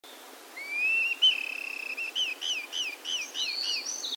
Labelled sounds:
Dusky-capped Flycatcher (Myiarchus tuberculifer)
- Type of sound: song
- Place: Socorro Rivera, Sierra Madre Occidental, near Madera, Chihuahua, Mexico
- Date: 2006-07-19
- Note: song? extract of XC11572